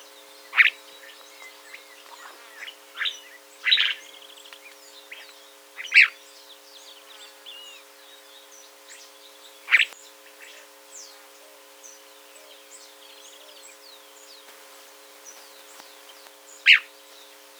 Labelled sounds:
Olivaceous Elaenia (Elaenia mesoleuca)
- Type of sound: call
- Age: adult
- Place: Ponte de madeira Bianco 5º (MB), São José dos Ausentes, Rio Grande do Sul, Brazil
- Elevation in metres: 1100
- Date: 2023-12-17 08:00